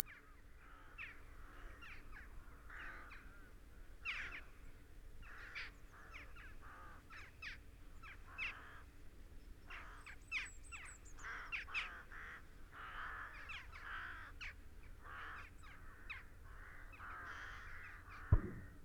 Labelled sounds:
Western Jackdaw (Coloeus monedula)
- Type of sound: call, flight call
- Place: Ryedale District (near Helperthorpe), North Yorkshire, England, United Kingdom
- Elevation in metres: 90
- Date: 2018-12-02 08:17
- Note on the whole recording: Jackdaw call ... not filtered ... parabolic ... background noise